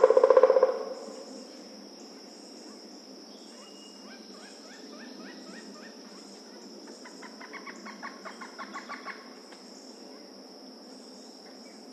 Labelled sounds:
Pileated Woodpecker (Dryocopus pileatus)
- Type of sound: call